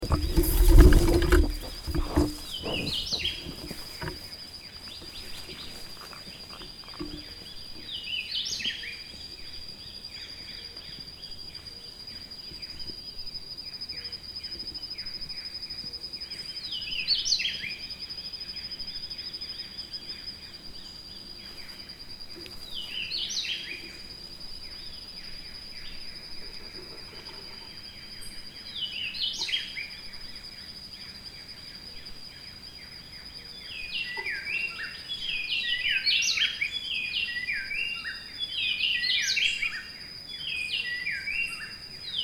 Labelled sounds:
Speckle-breasted Wren (Pheugopedius sclateri)
- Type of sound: duet, song
- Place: Guaduas, Cundinamarca, Colombia
- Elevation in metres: 1400
- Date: 2017-02-13 08:30
- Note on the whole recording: Probably the same pair than in rc XC365945 but closer. Recording distance was 6 meters